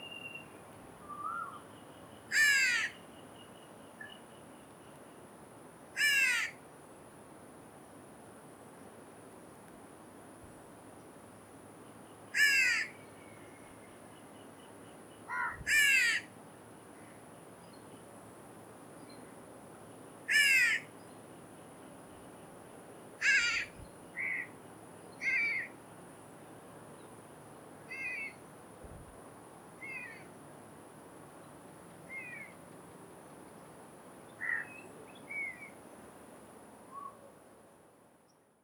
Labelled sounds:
House Crow (Corvus splendens)
- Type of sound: call